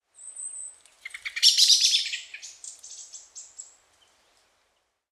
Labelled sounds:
Common Blackbird (Turdus merula)
- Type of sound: call
- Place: Holmögadd, Västerbottens län, Sweden
- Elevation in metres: 0
- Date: 2021-10-09 10:00